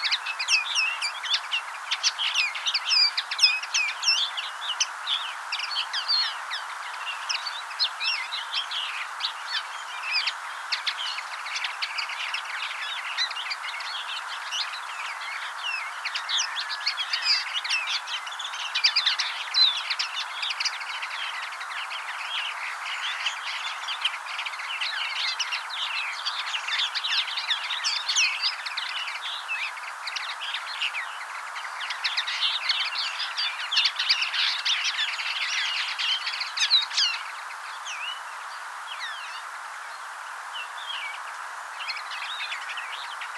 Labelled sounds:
Common Linnet (Linaria cannabina)